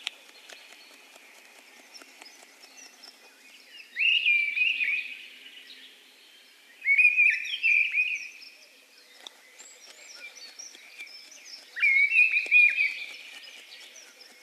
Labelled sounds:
Mistle Thrush (Turdus viscivorus)
- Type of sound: song